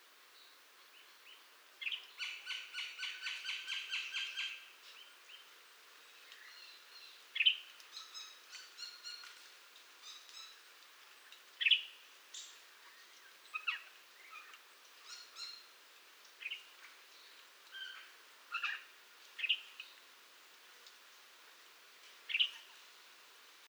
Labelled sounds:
Flame-colored Tanager (Piranga bidentata)
- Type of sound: call